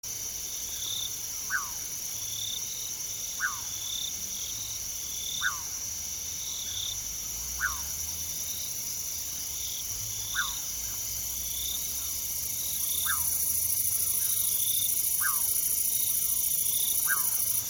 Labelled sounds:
Pauraque (Nyctidromus albicollis)
- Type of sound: call
- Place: Mediterráneo (Anserma, Caldas), Colombia
- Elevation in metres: 1010
- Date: 2013-03-16 19:51